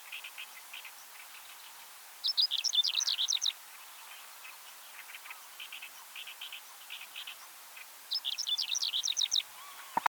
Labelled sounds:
Asian Short-toed Lark (Alaudala cheleensis)